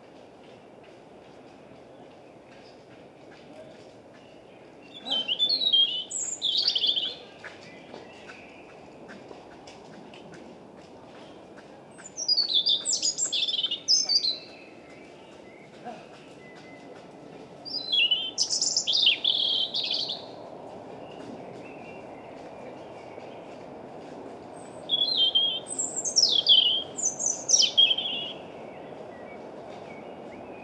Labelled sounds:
European Robin (Erithacus rubecula)
- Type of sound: song